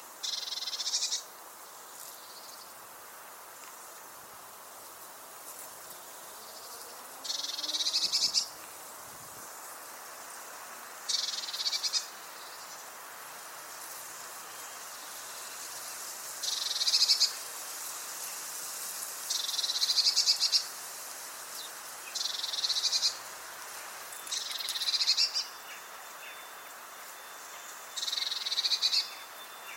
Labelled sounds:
Eurasian Blue Tit (Cyanistes caeruleus)
- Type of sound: call
- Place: Brederolaan, Eindhoven, Noord-Brabant, Netherlands
- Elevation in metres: 20
- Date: 2021-09-23 08:16